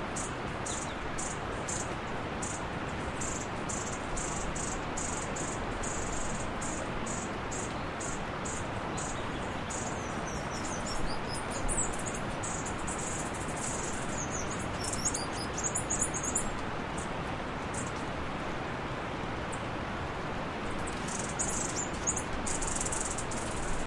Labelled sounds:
Violet-headed Hummingbird (Klais guimeti)